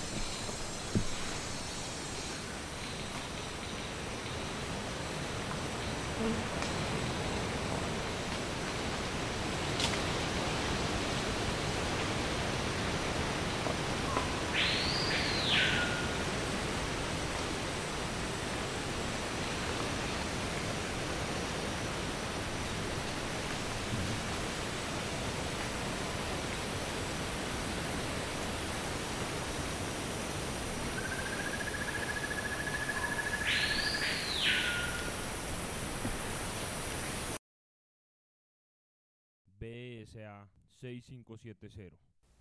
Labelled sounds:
White-necked Puffbird (Notharchus hyperrhynchus)